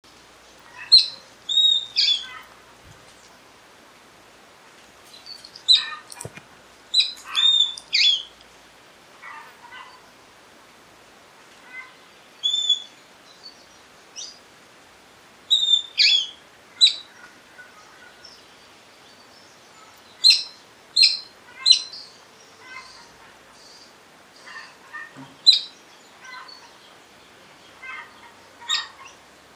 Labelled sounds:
Southern Beardless Tyrannulet (Camptostoma obsoletum)
- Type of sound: call, song
- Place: Reserva do Setor Sítio de Recreio Caraíbas-Goiânia, Goiás, Brazil
- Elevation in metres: 750
- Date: 2018-04-05 10:44